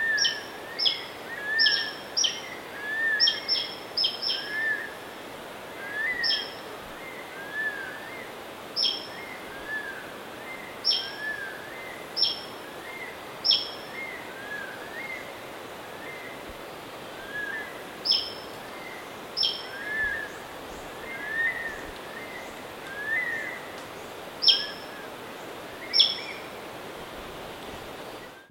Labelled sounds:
Crested Serpent Eagle (Spilornis cheela)
- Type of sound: flight call